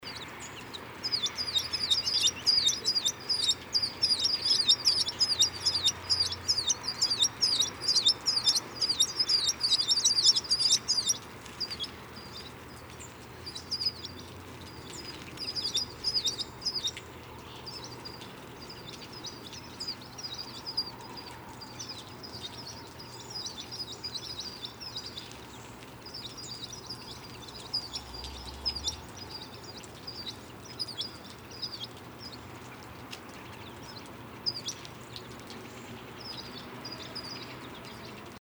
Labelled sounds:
American Tree Sparrow (Spizelloides arborea)
- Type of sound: call
- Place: HBHS Hollis, Hillsborough County, New Hampshire, United States
- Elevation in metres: 130
- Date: 2020-12-13 11:00